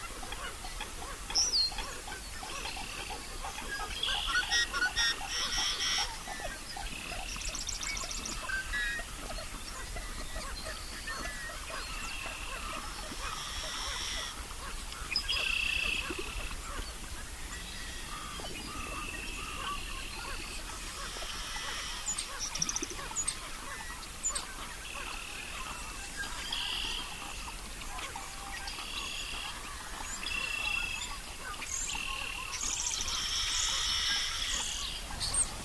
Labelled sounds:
American Coot (Fulica americana)
- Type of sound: call